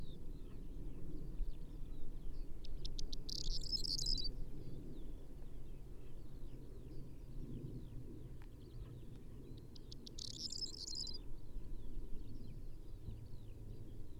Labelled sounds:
Corn Bunting (Emberiza calandra)
- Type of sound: song
- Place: Ryedale District, (near West Lutton), North Yorkshire, England, United Kingdom
- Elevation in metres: 100
- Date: 2019-04-15 06:38